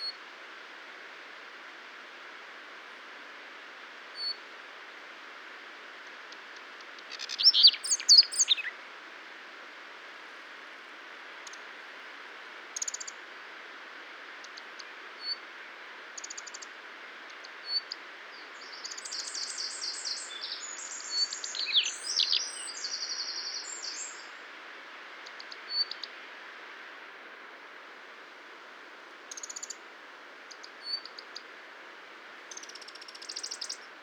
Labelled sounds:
Common Redstart (Phoenicurus phoenicurus)